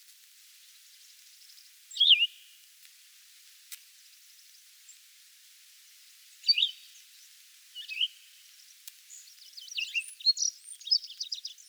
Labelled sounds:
Cassin's Vireo (Vireo cassinii)
- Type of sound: song